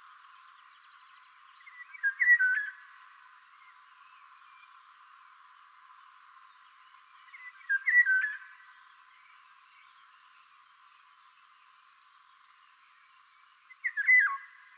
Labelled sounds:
Eurasian Golden Oriole (Oriolus oriolus)
- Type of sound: song